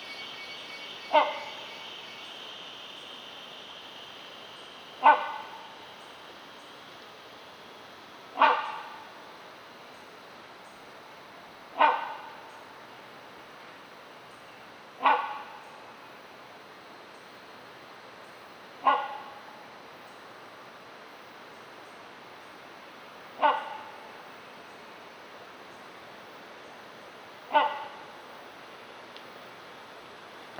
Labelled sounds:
Rhinoceros Hornbill (Buceros rhinoceros)
- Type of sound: song